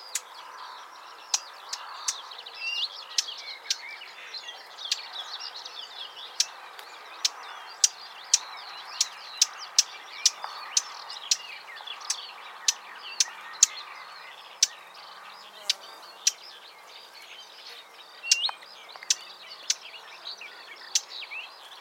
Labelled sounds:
Common Whitethroat (Curruca communis)
- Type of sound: call